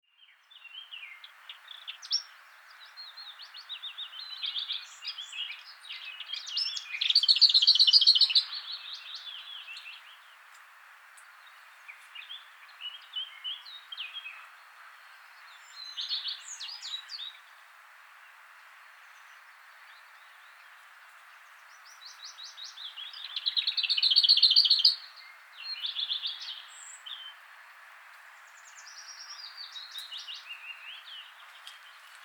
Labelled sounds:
Lesser Whitethroat (Curruca curruca)
- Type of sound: song
- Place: Mława (near Mlawa), Mława County, Masovian Voivodeship, Poland
- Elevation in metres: 140
- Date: 2014-04-28 13:30
- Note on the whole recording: Habitat: young mixed forest in the suburbs